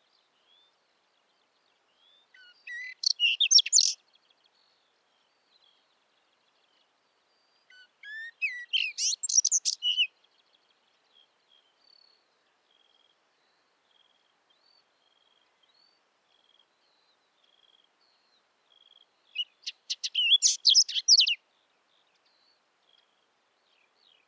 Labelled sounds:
Whinchat (Saxicola rubetra)
- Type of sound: song